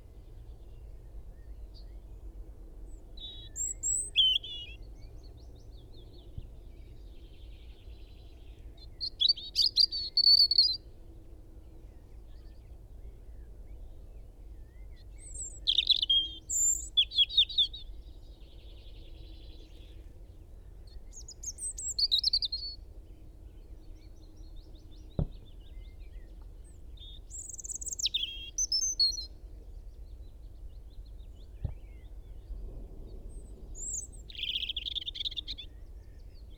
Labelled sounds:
European Robin (Erithacus rubecula)
- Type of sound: song